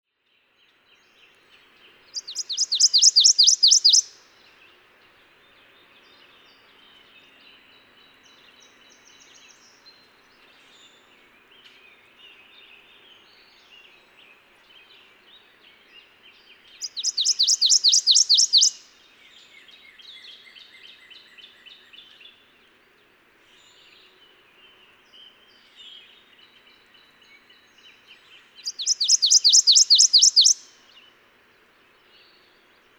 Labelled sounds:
Prothonotary Warbler (Protonotaria citrea)
- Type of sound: song
- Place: Les Arends Forest Preserve, Kane County, Illinois, United States
- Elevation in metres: 200
- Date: 2020-06-05 06:11